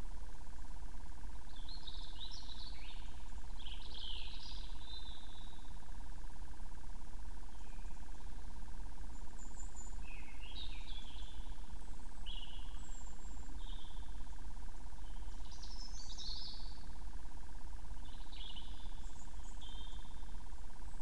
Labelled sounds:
European Nightjar (Caprimulgus europaeus)